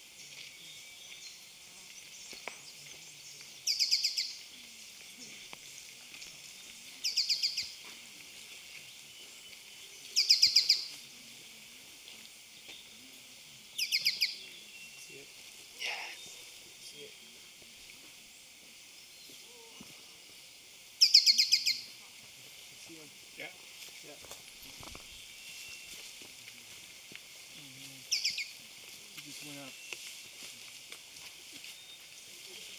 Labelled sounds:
Silvery-fronted Tapaculo (Scytalopus argentifrons)
- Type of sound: song